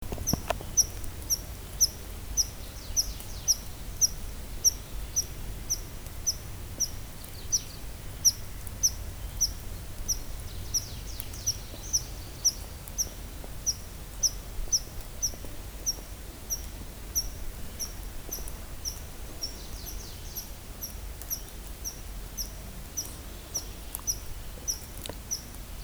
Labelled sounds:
Tree Pipit (Anthus trivialis)
- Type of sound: alarm call
- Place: Medvedevskiy rayon, Mari El Republic, Russian Federation
- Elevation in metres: 110
- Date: 2014-06-22 08:00